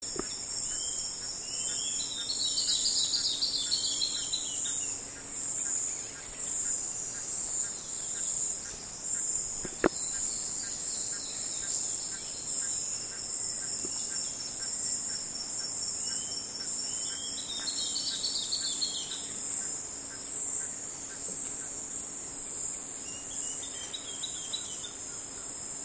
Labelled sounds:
Spot-backed Antbird (Hylophylax naevius)
- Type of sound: song
- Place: Gueppi NP just upriver from Pto Leguizamo, Maynas Province, Loreto, Peru
- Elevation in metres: 200
- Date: 2015-02-05 08:30